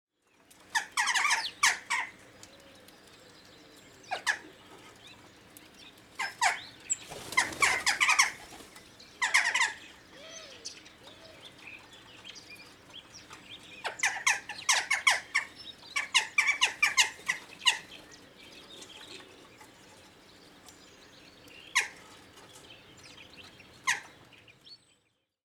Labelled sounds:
Western Jackdaw (Coloeus monedula)
- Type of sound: call
- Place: Cordes-sur-Ciel, Tarn, Occitanie, France
- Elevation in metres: 280
- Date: 2023-03-12 08:55